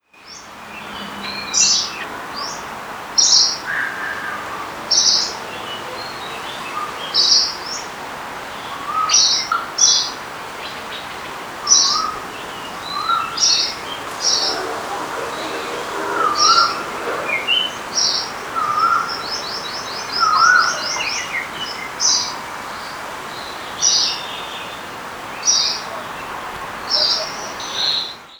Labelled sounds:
Two-barred Warbler (Phylloscopus plumbeitarsus)
- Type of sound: call
- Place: Suan Luang Rama IX (near Bangkok), Krung Thep Maha Nakhon, Thailand
- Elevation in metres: 0
- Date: 2021-01-18 08:00
- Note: I cleaned it up to bring out the call of the Two-barred